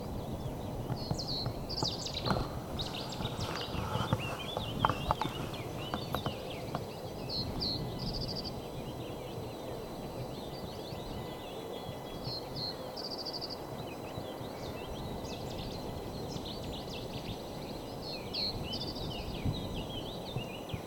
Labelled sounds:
Common Reed Bunting (Emberiza schoeniclus)
- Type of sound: song
- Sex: male
- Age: adult
- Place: Décines-Charpieu, Rhône, Auvergne-Rhône-Alpes, France
- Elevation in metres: 180
- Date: 2021-04-16 09:00